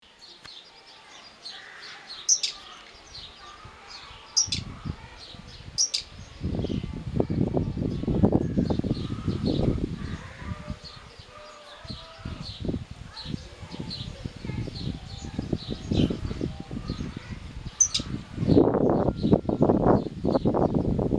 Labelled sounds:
Black Redstart (Phoenicurus ochruros)
- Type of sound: begging call
- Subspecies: gibraltariensis
- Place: Toky, Pidvolochys'kyi district, Ternopil's'ka oblast, Ukraine
- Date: 2019-06-20 13:14